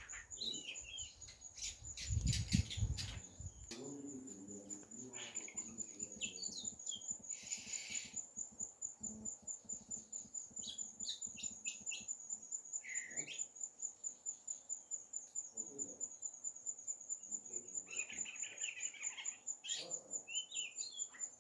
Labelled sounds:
Mocking Cliff Chat (Thamnolaea cinnamomeiventris)